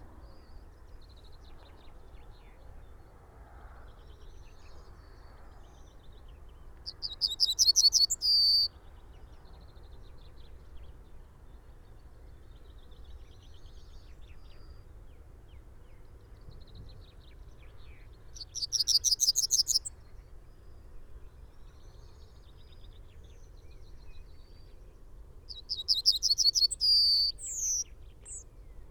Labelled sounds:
Yellowhammer (Emberiza citrinella)
- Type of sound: song